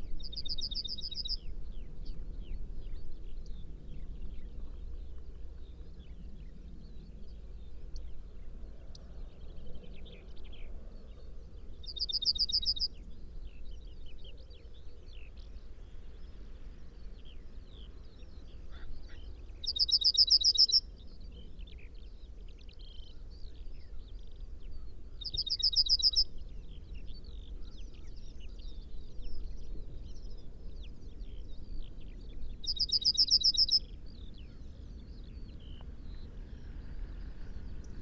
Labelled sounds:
Yellowhammer (Emberiza citrinella)
- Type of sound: song